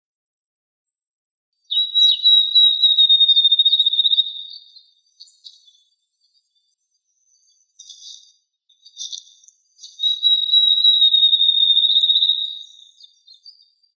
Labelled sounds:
Field Sparrow (Spizella pusilla)
- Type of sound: song
- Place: Forth Hood, Texas, United States
- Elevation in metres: 280
- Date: 2010-05-15 12:00